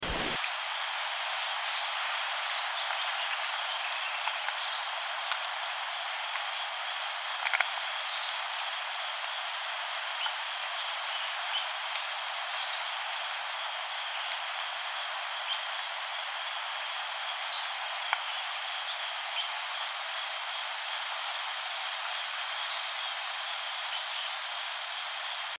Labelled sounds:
Alagoas Tyrannulet (Phylloscartes ceciliae)
- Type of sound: call, song
- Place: Bonito, state of Pernambuco, Brazil
- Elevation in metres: 440
- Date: 2013-04-14 10:00